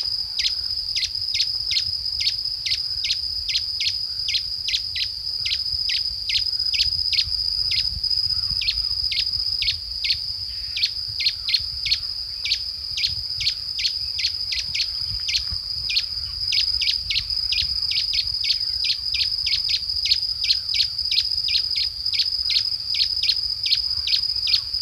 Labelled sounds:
Sooty-fronted Spinetail (Synallaxis frontalis)
- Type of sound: call